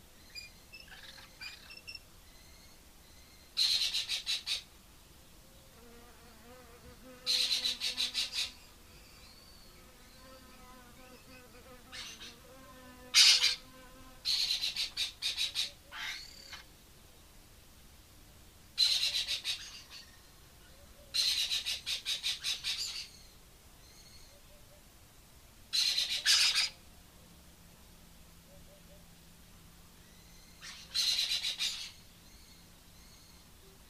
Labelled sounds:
Lesser Kestrel (Falco naumanni)